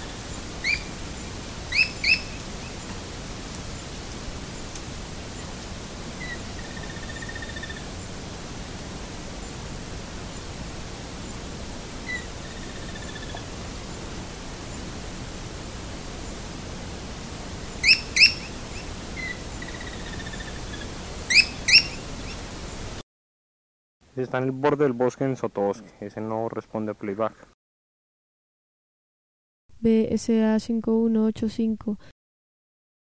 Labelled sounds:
Northern White-fringed Antwren (Formicivora intermedia)